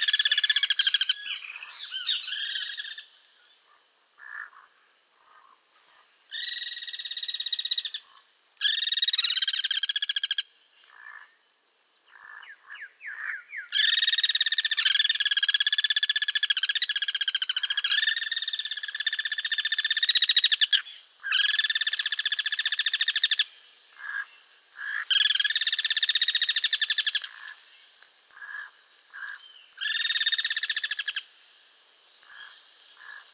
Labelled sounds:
Guira Cuckoo (Guira guira)